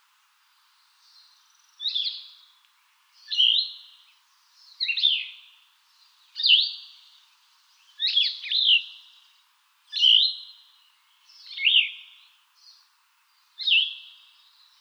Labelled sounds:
Cassin's Vireo (Vireo cassinii)
- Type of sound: song